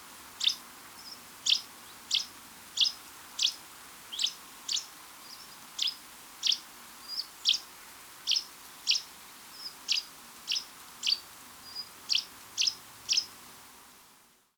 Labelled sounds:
Cetti's Warbler (Cettia cetti)
- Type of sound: call
- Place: Saulgé, Vienne, Nouvelle-Aquitaine, France
- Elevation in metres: 130
- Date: 2020-10-10 15:00